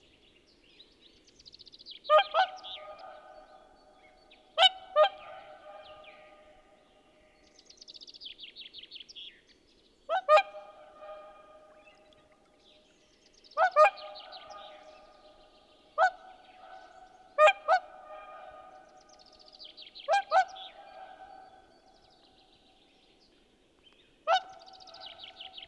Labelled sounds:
Whooper Swan (Cygnus cygnus)
- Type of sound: alarm call